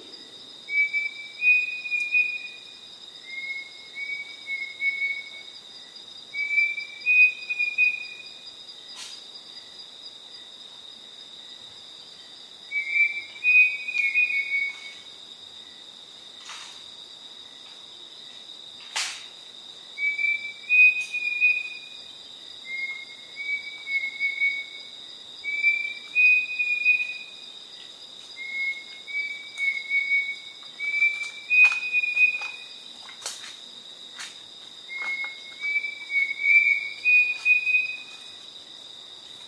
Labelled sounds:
Pavonine Cuckoo (Dromococcyx pavoninus)
- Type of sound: song